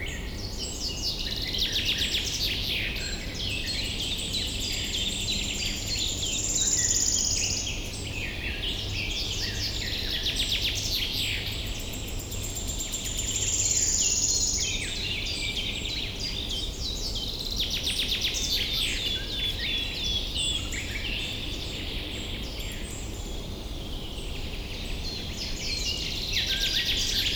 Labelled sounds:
Wood Warbler (Phylloscopus sibilatrix)
- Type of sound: song